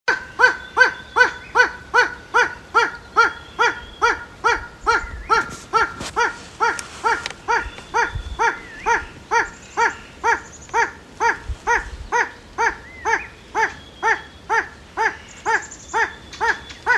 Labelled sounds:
Satyr Tragopan (Tragopan satyra)
- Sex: male
- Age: adult
- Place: Pelela Pass, Bhutan
- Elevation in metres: 3400
- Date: 2020-05-10 07:00
- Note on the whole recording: Alarm or Contact Call?